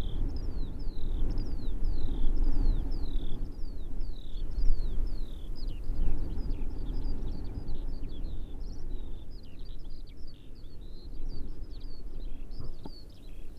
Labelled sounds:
Eurasian Skylark (Alauda arvensis)
- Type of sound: song